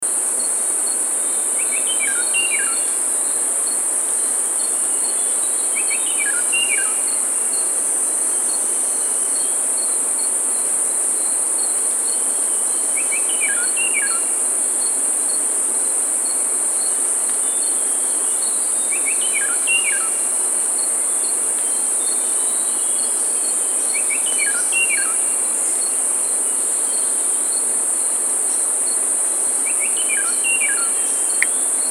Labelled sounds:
Lesser Racket-tailed Drongo (Dicrurus remifer)
- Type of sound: song
- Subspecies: remifer
- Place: Gunung Halimun National Park, Java, Indonesia
- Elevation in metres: 1000
- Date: 2012-11-04 15:20